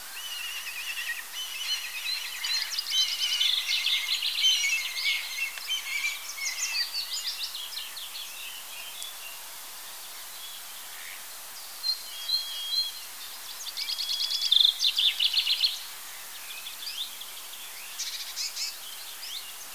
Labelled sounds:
Black Kite (Milvus migrans)
- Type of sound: call